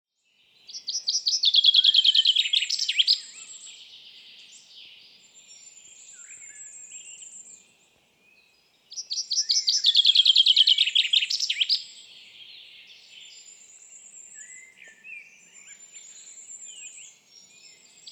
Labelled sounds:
Common Chaffinch (Fringilla coelebs)
- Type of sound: song
- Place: Belvis, Aude, Occitanie, France
- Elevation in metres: 1000
- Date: 2023-04-09 09:15